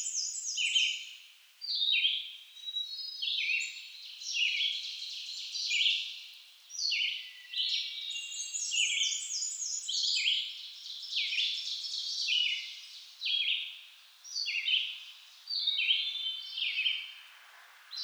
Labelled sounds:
Red-eyed Vireo (Vireo olivaceus)
- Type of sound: song